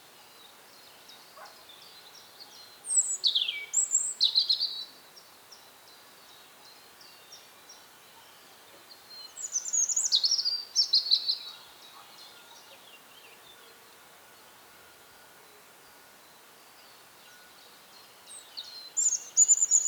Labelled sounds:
European Robin (Erithacus rubecula)
- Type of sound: song